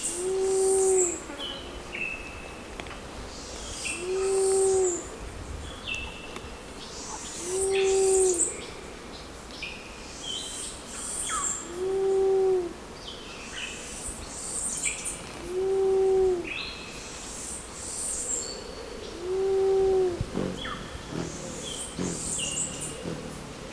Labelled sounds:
Key West Quail-Dove (Geotrygon chrysia)
- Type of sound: song